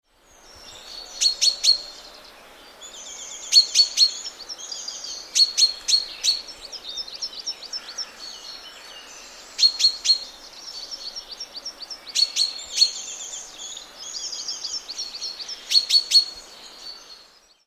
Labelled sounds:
Great Tit (Parus major)
- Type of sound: call
- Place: Sisalde, Ames, A Coruña, Galicia, Spain
- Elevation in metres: 30
- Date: 2021-03-21 09:00
- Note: Pink call